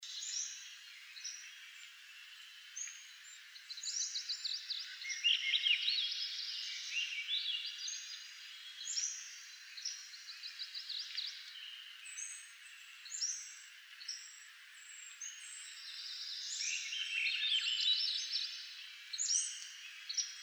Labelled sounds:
Pacific-slope Flycatcher (Empidonax difficilis)
- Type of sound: song
- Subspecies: difficilis
- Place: 10 km N of Stewart, British Columbia, Canada
- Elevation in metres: 80
- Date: 2014-06-24 06:02